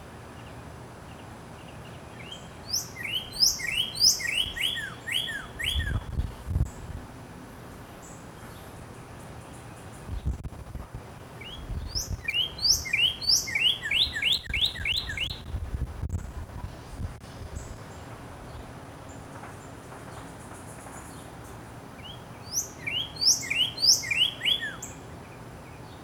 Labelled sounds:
Northern Cardinal (Cardinalis cardinalis)
- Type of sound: song
- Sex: male
- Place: 9 (near Bossier City), Bossier Parish, Louisiana, United States
- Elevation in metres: 50
- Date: 2013-07-03 14:28
- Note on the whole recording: Breeding- territ. Diff song type. Urban. NOCA chips in background